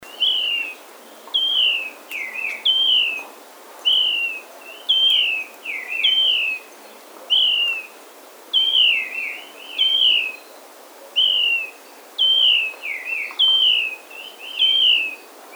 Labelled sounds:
White-collared Yuhina (Parayuhina diademata)
- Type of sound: call
- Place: Emei Shan summit (Leshan), Sichuan, China
- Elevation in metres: 3000
- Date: 2014-05-28 08:49